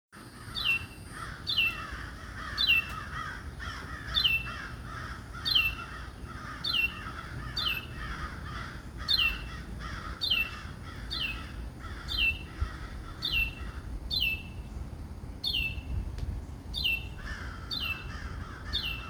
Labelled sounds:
Carolina Wren (Thryothorus ludovicianus)
- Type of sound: call
- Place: Pleasant Street Neighborhood, Gainesville, Alachua County, Florida, United States
- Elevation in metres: 60
- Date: 2023-08-17 20:00